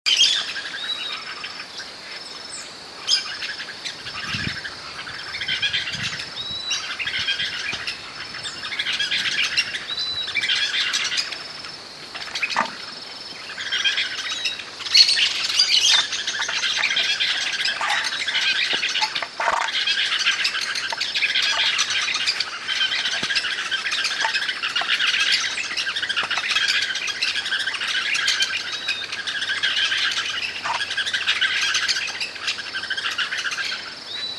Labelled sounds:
Yellow-chevroned Parakeet (Brotogeris chiriri)
- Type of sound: song
- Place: Sede campestre da ADUFG, Hidrolândia, Goiás, Brazil
- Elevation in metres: 750
- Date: 2017-07-13 09:08